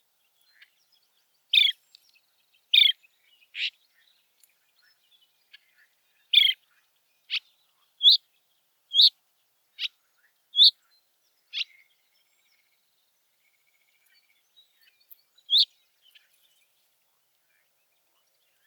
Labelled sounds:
Marsh Warbler (Acrocephalus palustris)
- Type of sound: song